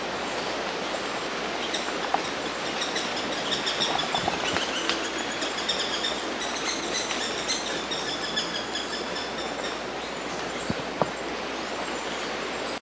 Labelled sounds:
Red-stained Woodpecker (Veniliornis affinis)
- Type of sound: call